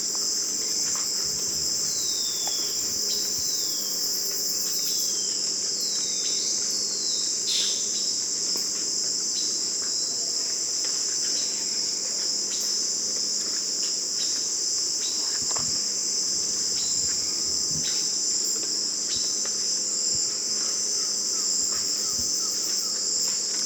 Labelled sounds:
Black-girdled Barbet (Capito dayi)